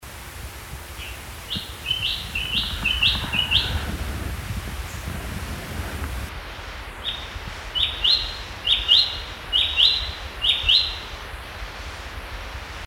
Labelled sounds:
Long-tailed Triller (Lalage leucopyga)
- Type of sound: song
- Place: Baranaigasi Ridge, Makira, Solomon Islands
- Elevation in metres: 900
- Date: 2006-12-02 13:15
- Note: Tape ref. A 5, 21-22